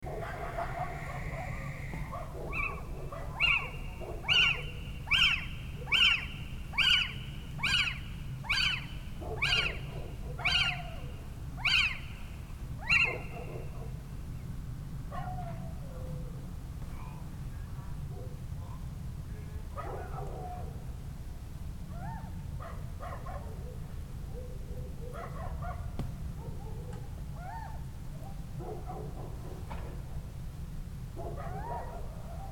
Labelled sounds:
Little Owl (Athene noctua)
- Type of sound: call
- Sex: female
- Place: Líně, Plzeň-North District, Plzeň Region, Czech Republic
- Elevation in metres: 320
- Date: 2015-08-03 19:00